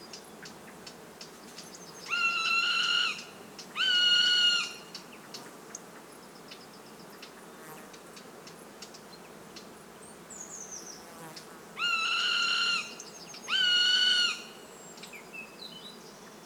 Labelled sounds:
Common Buzzard (Buteo buteo)
- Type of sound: begging call